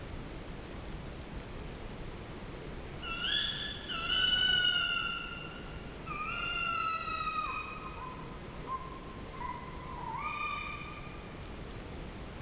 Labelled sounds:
Tawny Owl (Strix aluco)
- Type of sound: call
- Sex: female
- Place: Svätý Jur, Pezinok District, Bratislava Region, Slovakia
- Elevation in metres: 550
- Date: 2014-09-29 03:30